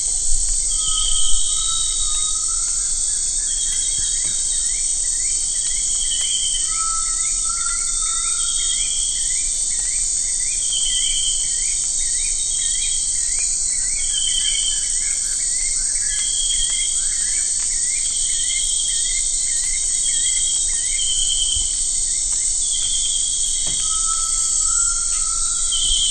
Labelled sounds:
Spotted Puffbird (Bucco tamatia)
- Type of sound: song